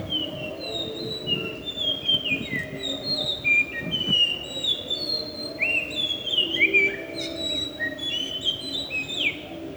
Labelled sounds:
Blue Whistling Thrush (Myophonus caeruleus)
- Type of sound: dawn song
- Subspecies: caeruleus
- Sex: female
- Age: adult
- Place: Ishber, Srinagar, India
- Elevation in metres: 1600
- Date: 2023-10-11 05:30
- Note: magpie song echoes , air vibrates with durood - misty morning